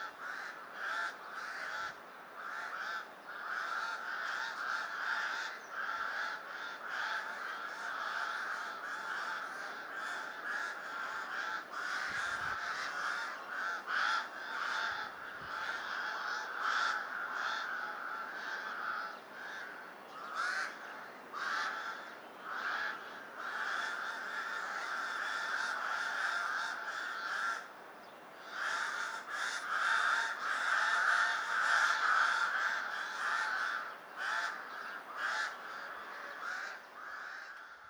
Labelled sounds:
Pied Crow (Corvus albus)
- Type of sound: alarm call